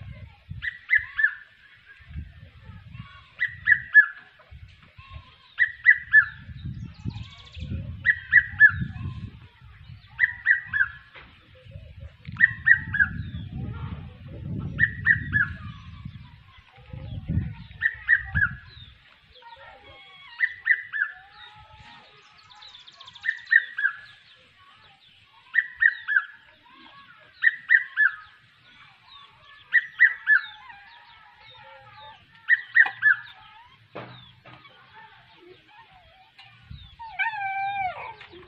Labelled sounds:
Red-chested Cuckoo (Cuculus solitarius)
- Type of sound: song